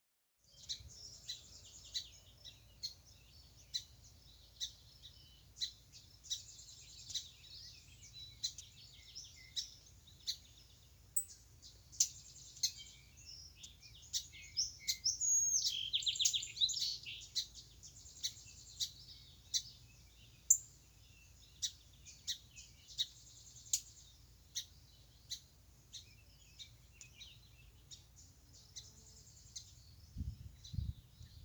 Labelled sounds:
Song Sparrow (Melospiza melodia)
- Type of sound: alarm call
- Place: Hugo, Washington County, Minnesota, United States
- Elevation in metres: 280
- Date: 2019-07-04 05:30